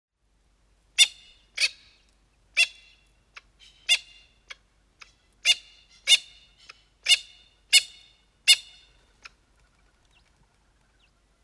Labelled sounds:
Natal Spurfowl (Pternistis natalensis)
- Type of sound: call
- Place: S46 near Letaba Restcamp, Kruger NP, Limpopo, South Africa
- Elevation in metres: 220
- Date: 2019-06-12 06:36
- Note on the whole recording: Calling beside the road. Recorded on iPhone 8